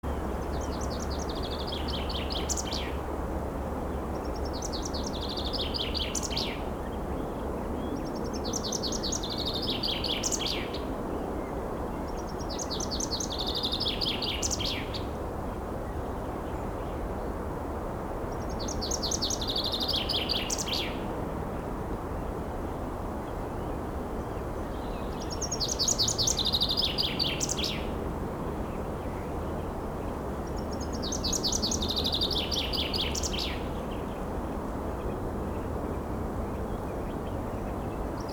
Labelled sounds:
Common Chaffinch (Fringilla coelebs)
- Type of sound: song
- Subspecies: coelebs
- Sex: male
- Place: Cheboksary, gorod Cheboksary, Республика Чувашская - Чувашия, Russian Federation
- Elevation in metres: 190
- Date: 2015-04-16 10:30